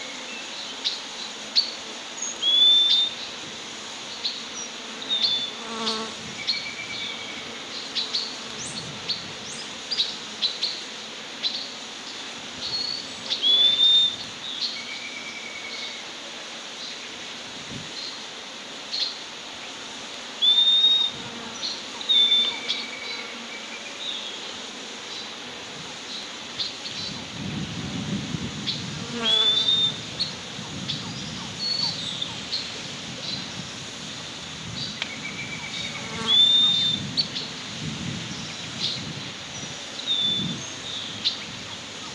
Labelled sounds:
Southern Beardless Tyrannulet (Camptostoma obsoletum)
- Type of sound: call
- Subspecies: napaeum
- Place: Gran Sabana southern side, Bolivar, Venezuela
- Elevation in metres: 800
- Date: 2002-07-30 10:00
- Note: ID certainty 90%. (Archiv. tape 156 side A track 32 seq. A)